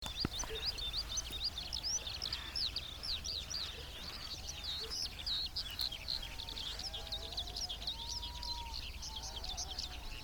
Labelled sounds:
Oriental Skylark (Alauda gulgula)
- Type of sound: song
- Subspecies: inconspicua
- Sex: male
- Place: Jizzakh District, Jizzakh Province, Uzbekistan
- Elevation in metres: 300
- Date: 2014-05-07 04:30